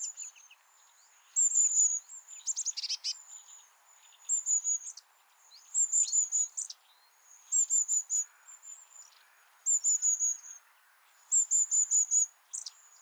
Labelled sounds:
Long-tailed Tit (Aegithalos caudatus)
- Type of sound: call